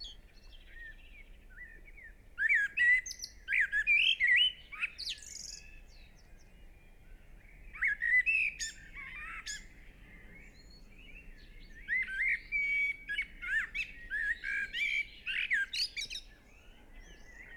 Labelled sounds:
Common Blackbird (Turdus merula)
- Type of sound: song